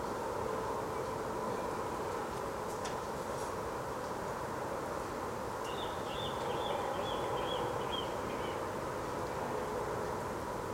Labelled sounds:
Water Rail (Rallus aquaticus)
- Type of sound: nocturnal flight call, song
- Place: tuin Guus, Laplacestraat Amsterdam, Netherlands
- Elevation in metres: 0
- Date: 2020-05-08 23:10
- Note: remarkable. not a funny Oystercatcher ..?